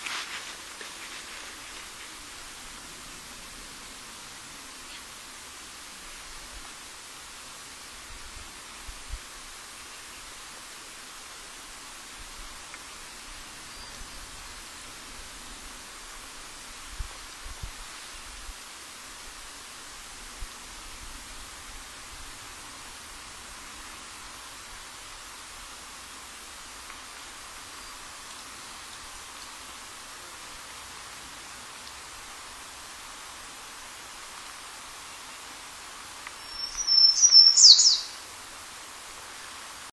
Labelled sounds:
Townsend's Warbler (Setophaga townsendi)
- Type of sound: song